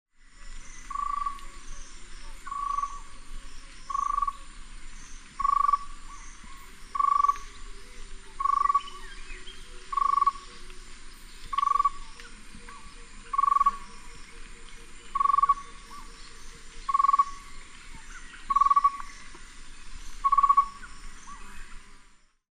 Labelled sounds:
Red-rumped Tinkerbird (Pogoniulus atroflavus)